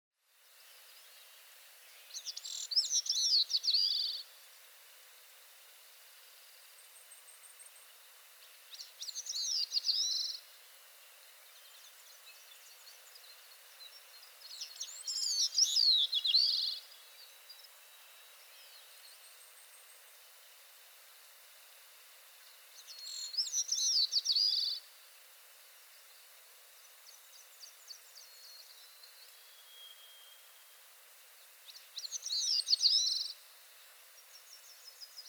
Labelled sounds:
Bicknell's Thrush (Catharus bicknelli)
- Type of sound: call, song
- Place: Whiteface Mountain toll road, New York, United States
- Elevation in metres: 1500
- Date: 2012-05-27 09:42